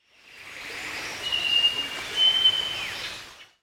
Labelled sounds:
Grey-headed Robin (Heteromyias cinereifrons)
- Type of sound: song
- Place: Mount Hypipamee NP, Atherton Tableland Qld, Australia
- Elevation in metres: 1000
- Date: 2013-11-06 09:30